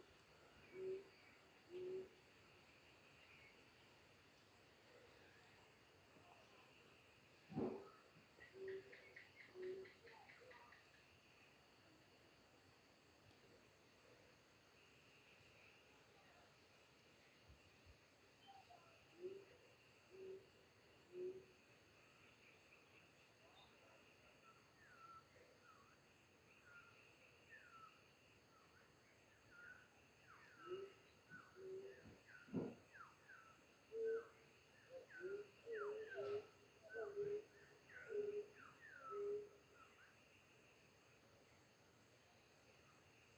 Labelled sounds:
Black-billed Coucal (Centropus bernsteini)